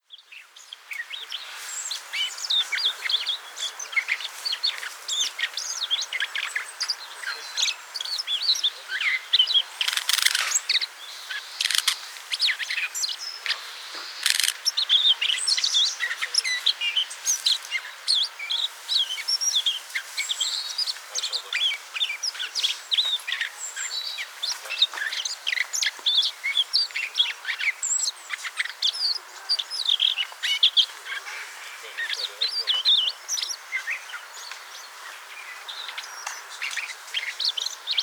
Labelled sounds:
Siberian Rubythroat (Calliope calliope)
- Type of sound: song
- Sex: male
- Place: Hoogwoud, Albrecht van Beierenstraat (near Hoogwoud), Opmeer, Noord-Holland, Netherlands
- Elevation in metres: 0
- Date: 2016-02-27 12:00
- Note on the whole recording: Plastic song of a 2nd cy male